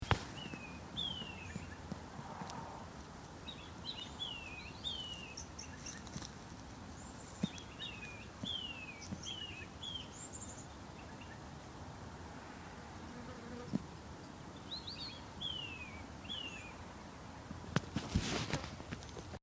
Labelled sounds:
Shining Bronze Cuckoo (Chrysococcyx lucidus)
- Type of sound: call
- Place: Byford, Western Australia, Australia
- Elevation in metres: 50
- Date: 2013-10-03 09:00
- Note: The atypical call of Shining Bronze-cuckoo. Calling from high up in a Jarrah tree, perched on a dead stick